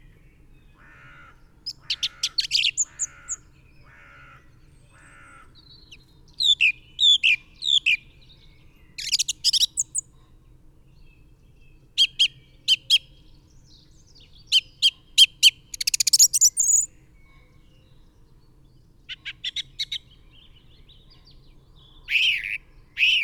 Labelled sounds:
Song Thrush (Turdus philomelos)
- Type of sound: song